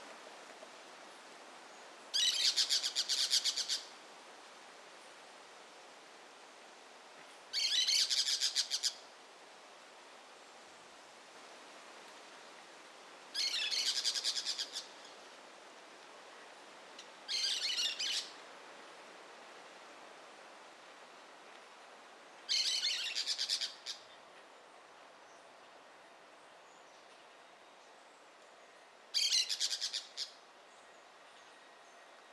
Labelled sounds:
Orange-chinned Parakeet (Brotogeris jugularis)
- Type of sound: call
- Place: La Fortuna (near El Castillo), San Ramón, Alajuela Province, Costa Rica
- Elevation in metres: 750
- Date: 2024-01-06 07:00